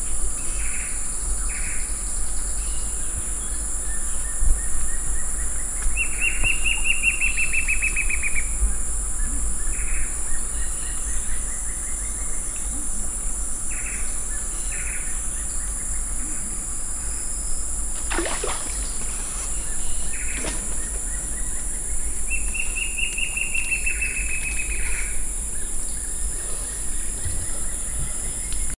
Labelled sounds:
Black-tailed Antbird (Myrmoborus melanurus)
- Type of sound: song